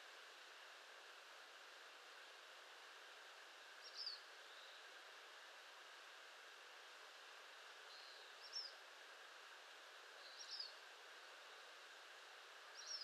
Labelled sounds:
Eared Quetzal (Euptilotis neoxenus)